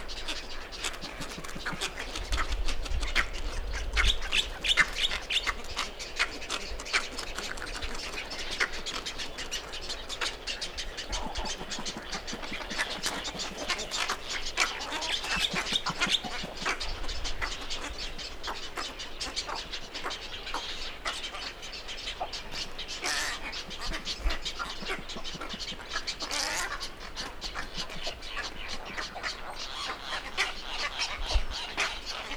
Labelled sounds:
Western Cattle Egret (Bubulcus ibis)